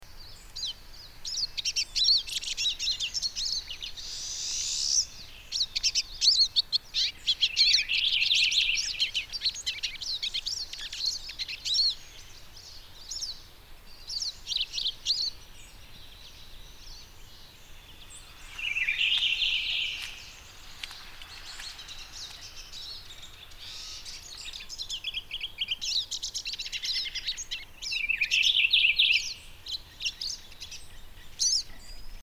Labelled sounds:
Pine Siskin (Spinus pinus)
- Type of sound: song
- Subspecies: pinus
- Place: Samish Island, Skagit Co., Washington, United States
- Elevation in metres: 15
- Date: 2011-04-22 07:20